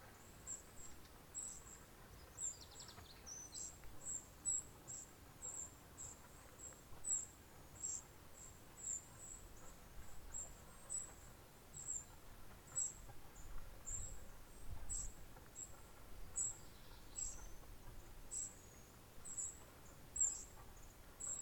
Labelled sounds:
Eurasian Wren (Troglodytes troglodytes)